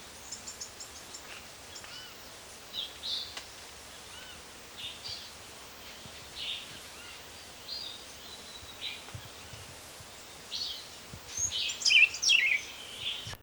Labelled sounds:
Buff-throated Saltator (Saltator maximus)
- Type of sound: call